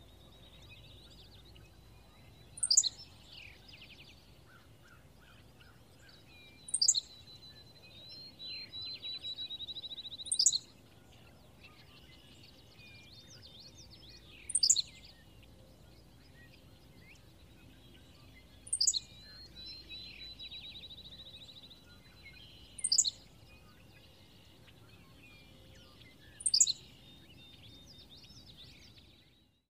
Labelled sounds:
Henslow's Sparrow (Centronyx henslowii)
- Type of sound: song